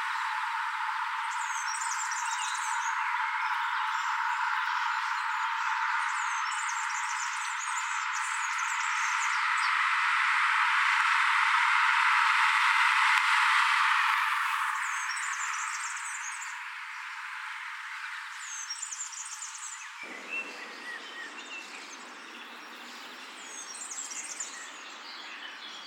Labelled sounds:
European Serin (Serinus serinus)
- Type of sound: call